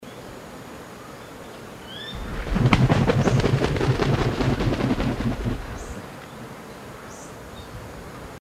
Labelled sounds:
Jabiru (Jabiru mycteria)
- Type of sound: wing sound
- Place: Rio Pixaim, Poconé, Mato Grosso, Brazil
- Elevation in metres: 120
- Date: 2004-07-10 10:48